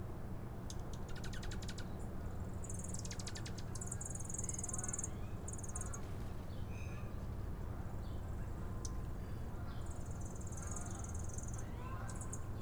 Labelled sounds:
Dark-eyed Junco (Junco hyemalis)
- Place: Dr. R. J. Allan Hogg Rotary Park (near White Rock), Metro Vancouver, British Columbia, Canada
- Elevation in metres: 90
- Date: 2023-02-11 10:00